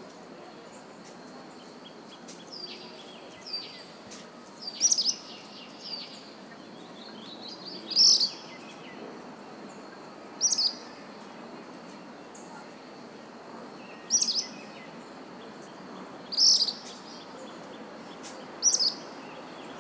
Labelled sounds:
Black Phoebe (Sayornis nigricans)